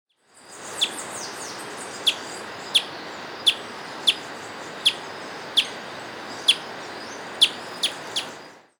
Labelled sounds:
Brazilian Tanager (Ramphocelus bresilia)
- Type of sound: call
- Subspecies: dorsalis
- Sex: male
- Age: adult
- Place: Guarau, Peruibe, Sao Paulo, Brazil
- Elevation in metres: 120
- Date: 2021-09-06 07:05
- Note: Natural call with slight high pass filter for surf noise. Subspecies presumed from location